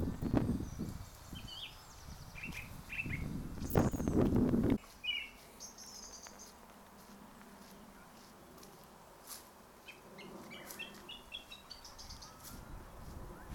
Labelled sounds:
Song Thrush (Turdus philomelos)